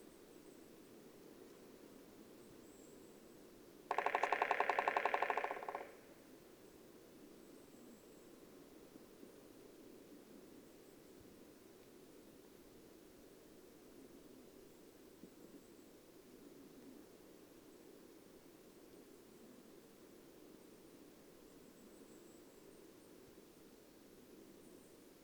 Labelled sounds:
Eurasian Three-toed Woodpecker (Picoides tridactylus)
- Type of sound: drumming